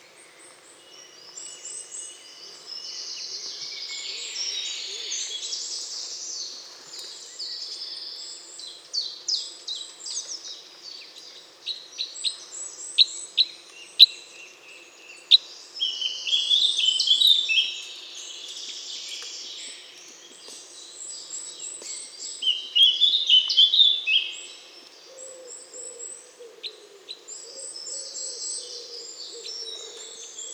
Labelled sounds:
Red Crossbill (Loxia curvirostra)